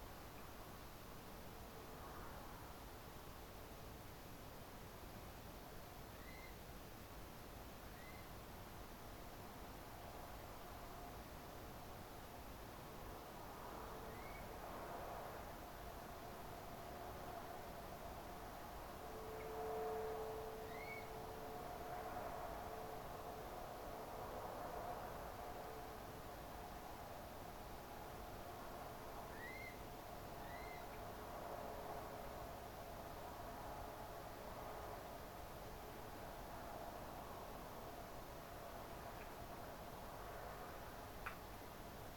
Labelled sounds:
Little Grebe (Tachybaptus ruficollis)
- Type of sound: nocturnal flight call